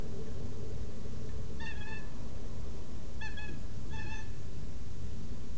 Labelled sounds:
Eurasian Coot (Fulica atra)
- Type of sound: flight call, nocturnal flight call
- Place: Great Britain (near Hunmanby), North Yorkshire, England, United Kingdom
- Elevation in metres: 60
- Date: 2020-03-25 03:50